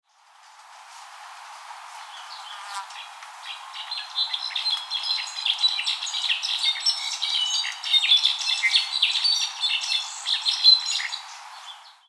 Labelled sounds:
Brown-backed Solitaire (Myadestes occidentalis)
- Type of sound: song
- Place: Coajamulco, Mexico
- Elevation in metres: 2500
- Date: 2016-02-27 12:10